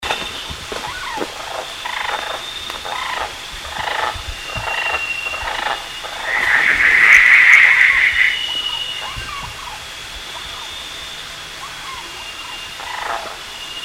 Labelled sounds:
Band-tailed Guan (Penelope argyrotis)
- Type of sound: song
- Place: above RNA El Dorado, Sierra de Santa Marta, Magdalena, Colombia
- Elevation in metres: 2600
- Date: 2013-09-11 16:30